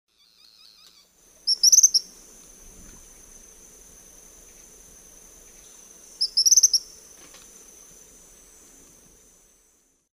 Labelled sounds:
Tropical Kingbird (Tyrannus melancholicus)
- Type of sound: song
- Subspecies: melancholicus
- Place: Orellana: 'Yuturi Lodge', s-bank Río Napo, Ecuador
- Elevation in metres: 220